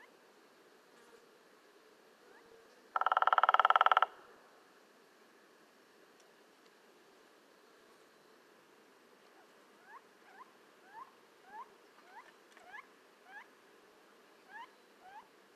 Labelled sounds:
Nuttall's Woodpecker (Dryobates nuttallii)